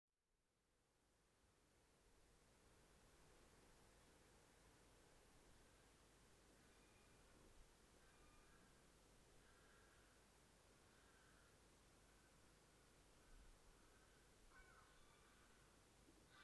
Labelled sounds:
Greylag Goose (Anser anser)
- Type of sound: nocturnal flight call, wing beats
- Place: Rùm, Highland Council, Scotland, United Kingdom
- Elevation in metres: 10
- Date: 2022-04-15 03:40